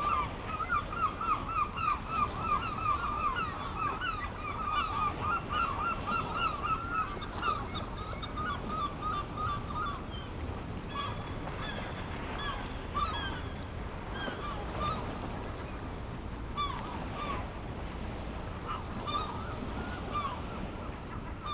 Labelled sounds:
European Herring Gull (Larus argentatus)